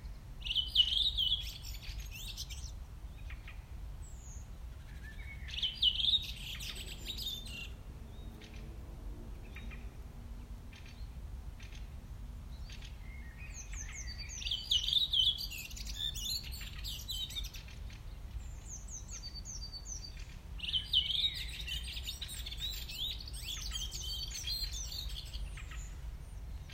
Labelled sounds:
Redwing (Turdus iliacus)
- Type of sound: song